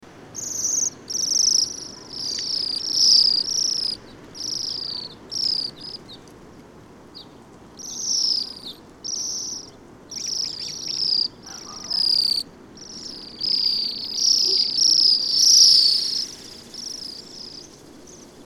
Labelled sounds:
Bohemian Waxwing (Bombycilla garrulus)
- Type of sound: call
- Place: United States Longmont, Colorado, United States
- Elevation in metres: 1700
- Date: 2007-12-31